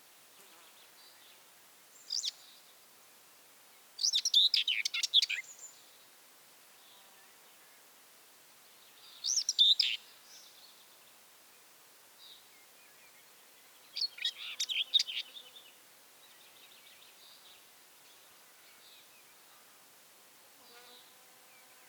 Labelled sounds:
Common Whitethroat (Curruca communis)
- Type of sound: song